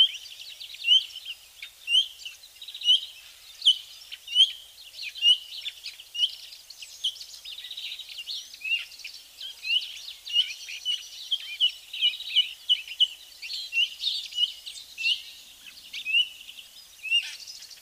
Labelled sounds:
Black-winged Kite (Elanus caeruleus)